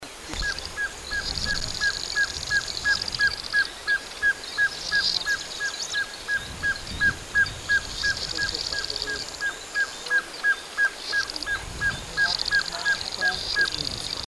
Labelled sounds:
Madagascar Flufftail (Sarothrura insularis)
- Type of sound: call
- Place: Ranomafana National Park, Fianarantsoa, Madagascar
- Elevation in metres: 1100
- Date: 2013-11-07 16:00